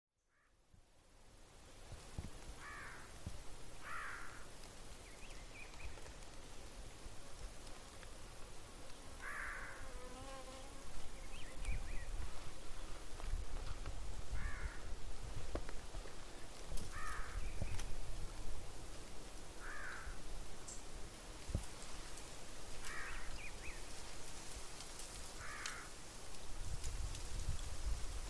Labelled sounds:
Barred Antshrike (Thamnophilus doliatus)
- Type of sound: call
- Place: Bosque seco en Ruta 853, Francisco Morazán, HN, Honduras
- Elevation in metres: 1000
- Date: 2015-05-09 15:30